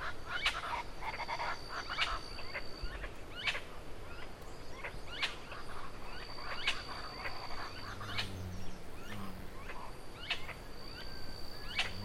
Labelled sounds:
Colombian Chachalaca (Ortalis columbiana)